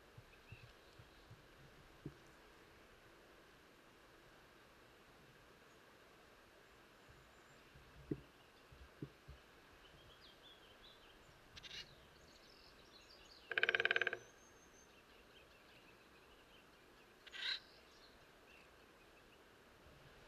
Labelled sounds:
Acorn Woodpecker (Melanerpes formicivorus)